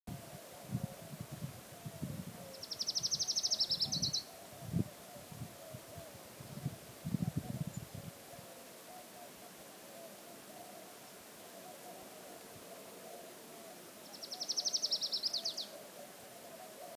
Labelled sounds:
Lucy's Warbler (Leiothlypis luciae)
- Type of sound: song
- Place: Cibola National Wildlife Refuge, Cibola, Arizona, United States
- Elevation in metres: 70
- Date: 2013-06-06 08:30